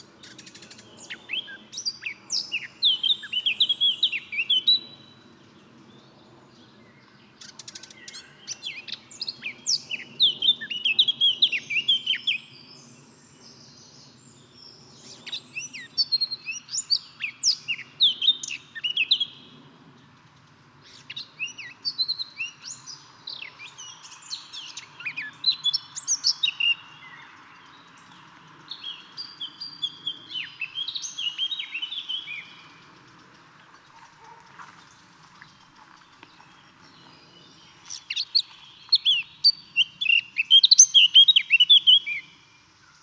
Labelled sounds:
Eurasian Blackcap (Sylvia atricapilla)
- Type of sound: song